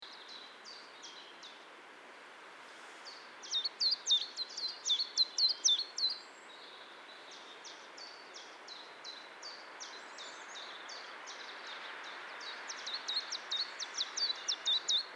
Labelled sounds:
Willow Warbler (Phylloscopus trochilus)
- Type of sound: song, fitis-chiffchaff, mixed song
- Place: Miesbach (near Bayrischzell), Oberbayern, Bayern, Germany
- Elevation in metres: 800
- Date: 2015-04-11 08:00